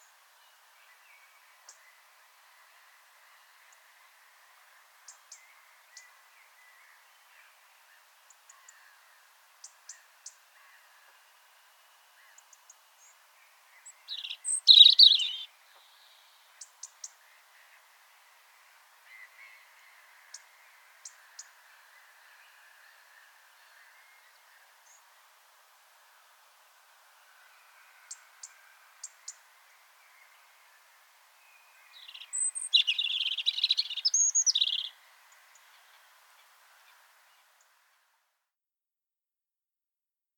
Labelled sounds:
European Robin (Erithacus rubecula)